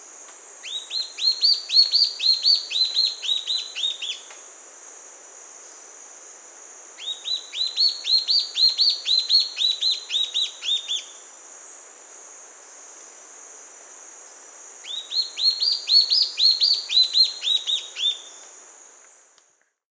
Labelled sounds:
Spot-backed Antbird (Hylophylax naevius)
- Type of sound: song
- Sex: male
- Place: Reserva Natural La Isla Escondida, Orito, Putumayo, Colombia
- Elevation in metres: 850
- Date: 2020-12-04 16:30